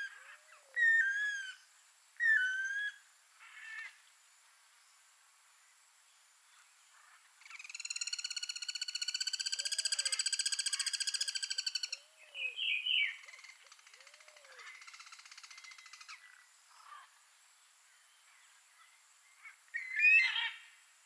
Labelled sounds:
Rufous-browed Peppershrike (Cyclarhis gujanensis)